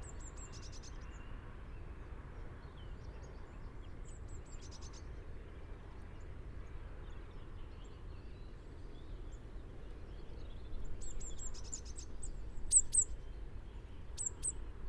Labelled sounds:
Eurasian Blue Tit (Cyanistes caeruleus)
- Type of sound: call